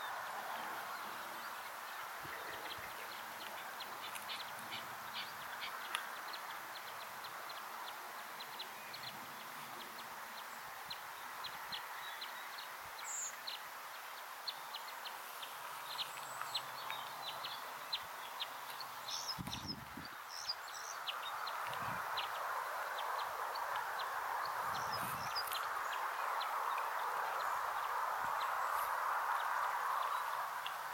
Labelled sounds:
Red Crossbill (Loxia curvirostra)
- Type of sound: flight call
- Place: Thorncombe Street, Surrey, England, United Kingdom
- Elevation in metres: 110
- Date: 2020-10-12 07:30